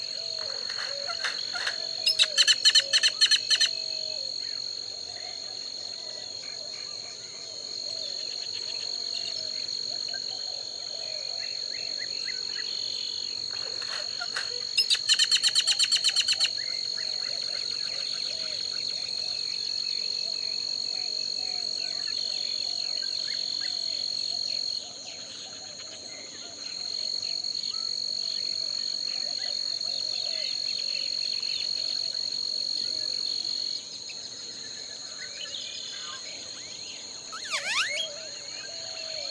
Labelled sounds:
Great-tailed Grackle (Quiscalus mexicanus)
- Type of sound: song